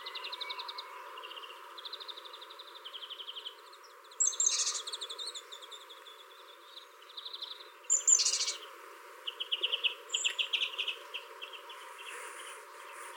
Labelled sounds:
European Greenfinch (Chloris chloris)